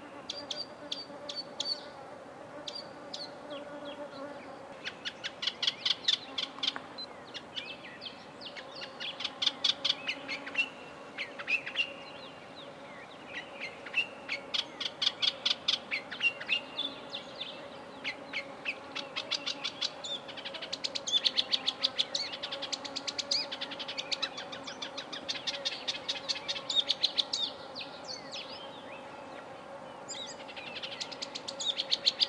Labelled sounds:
African Reed Warbler (Acrocephalus baeticatus)
- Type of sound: song